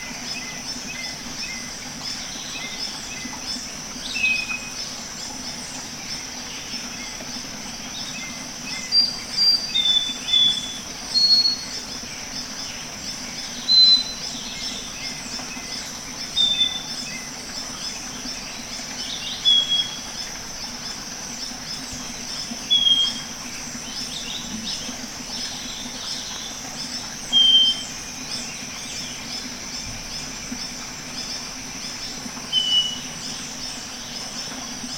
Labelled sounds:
Southern Nightingale-Wren (Microcerculus marginatus)
- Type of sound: song
- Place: Hotel Tinamú Birding Nature Reserve, Colombia
- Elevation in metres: 1000
- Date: 2016-03-04 07:30
- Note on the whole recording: ground-small creek-rainy morning